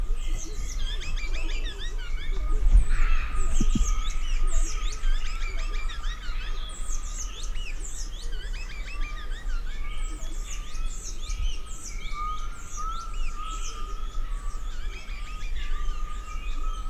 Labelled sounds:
Cinnamon-throated Hermit (Phaethornis nattereri)
- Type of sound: song, subsong
- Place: San Joaquin (near Puerto Ustarez), Mamore, Departamento del Beni, Bolivia
- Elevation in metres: 140
- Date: 2021-08-13 07:01